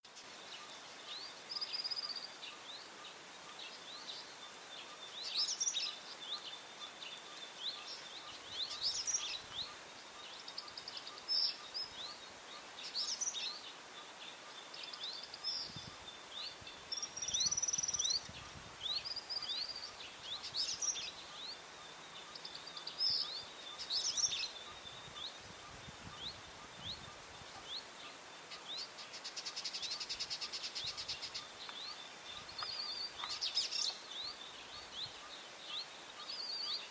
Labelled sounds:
Village Indigobird (Vidua chalybeata)
- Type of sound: song
- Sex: male
- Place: Graaff-Reinet, Western District, Eastern Cape, South Africa
- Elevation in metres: 750
- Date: 2017-02-13 09:30
- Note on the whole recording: Bird seen calling from the top of a dead tree in the early morning in mid summer in the Karoo